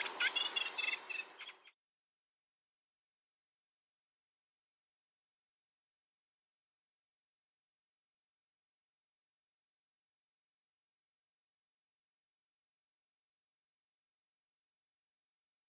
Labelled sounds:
Eurasian Reed Warbler (Acrocephalus scirpaceus)
- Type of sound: song